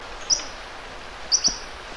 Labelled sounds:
Common Tody-Flycatcher (Todirostrum cinereum)
- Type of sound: call
- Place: Orinoco river islands, Amazonas, Venezuela
- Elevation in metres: 100
- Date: 1997-03-28 09:30